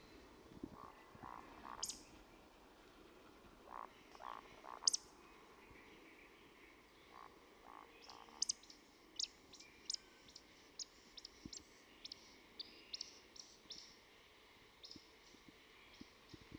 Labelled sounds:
Eurasian Woodcock (Scolopax rusticola)
- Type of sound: alarm call, call, song
- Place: Matsalu National Park, Ridala Parish, Läänemaa, Estonia
- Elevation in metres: 0
- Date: 2020-07-07 21:30